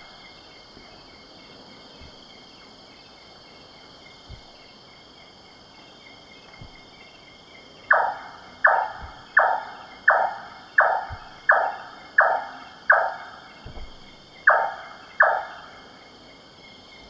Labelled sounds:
Large-tailed Nightjar (Caprimulgus macrurus)
- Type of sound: song